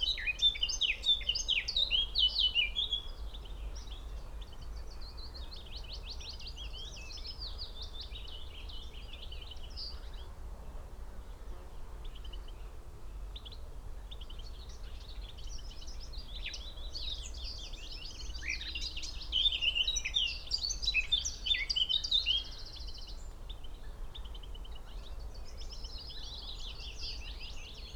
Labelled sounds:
Eurasian Blackcap (Sylvia atricapilla)
- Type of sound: song